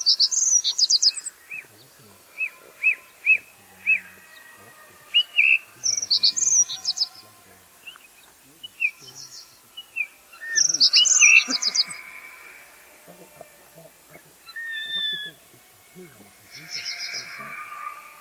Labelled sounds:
Kessler's Thrush (Turdus kessleri)
- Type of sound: song